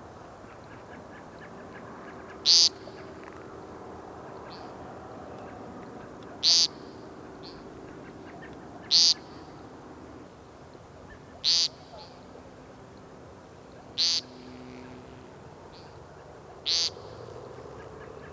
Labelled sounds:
American Woodcock (Scolopax minor)
- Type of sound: song